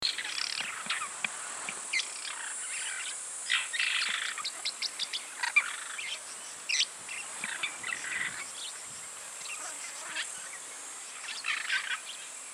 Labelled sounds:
Ashy Starling (Lamprotornis unicolor)
- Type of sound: song
- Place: Tarangire National Park, Tanzania
- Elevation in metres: 1200
- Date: 2017-10-29 11:34